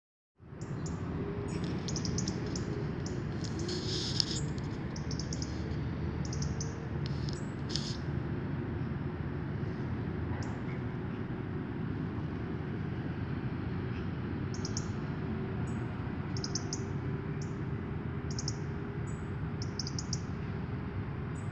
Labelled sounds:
European Robin (Erithacus rubecula)
- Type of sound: call
- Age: adult
- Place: Alavi Public Park (near Qom), Qom Province, Iran
- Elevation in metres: 1000
- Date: 2020-11-12 09:00